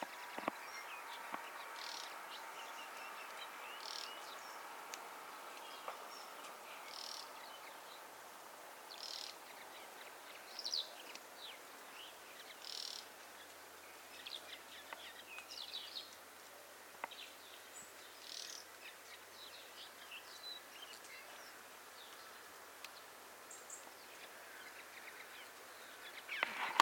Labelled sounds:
Taiga Flycatcher (Ficedula albicilla)
- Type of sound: call
- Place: Cork, County Cork, Ireland
- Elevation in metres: 20
- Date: 2018-10-25 11:59
- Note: Calls from a vagrant 1st-winter Taiga Flycatcher, the first record for Ireland if accepted. High pass filter applied below 2kHz